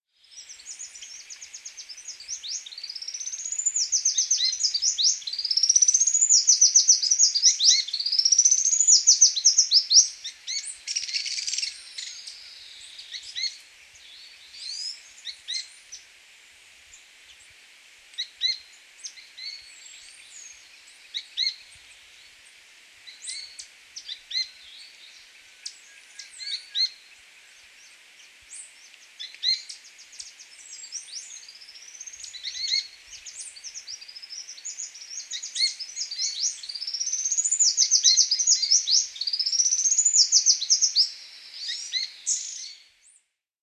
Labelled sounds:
Spectacled Whitestart (Myioborus melanocephalus)
- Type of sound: duet
- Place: Manu road high, Peru
- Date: 2009-07-20 07:00
- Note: ID certainty 100%. (Archiv. tape 541 side A track 130 seq. A)